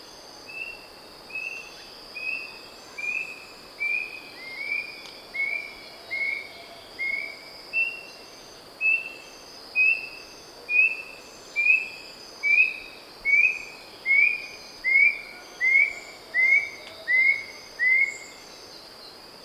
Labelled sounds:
Rusty-breasted Cuckoo (Cacomantis sepulcralis)
- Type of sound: call, song
- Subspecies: sepulcralis
- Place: Gede Pangrango National Park, West Java Province, Java, Indonesia
- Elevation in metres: 1700
- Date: 2015-03-01 09:30